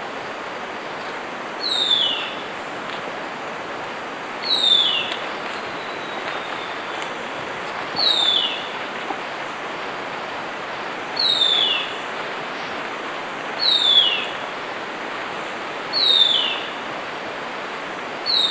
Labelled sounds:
Black-faced Hawk (Leucopternis melanops)
- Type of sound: song